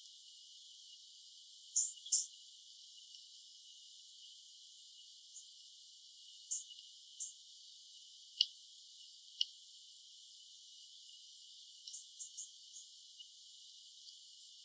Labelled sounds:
Hawfinch (Coccothraustes coccothraustes)